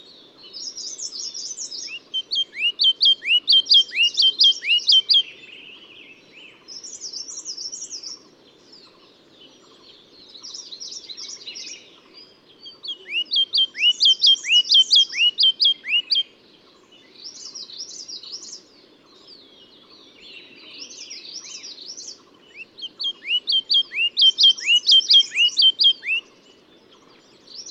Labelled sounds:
Yellow-cheeked Tit (Machlolophus spilonotus)
- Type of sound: song
- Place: Baihualing, Gaoligongshan, Yunnan, China
- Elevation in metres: 2600
- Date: 2014-04-27 06:58
- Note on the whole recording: Same individual as in XC201360, different song type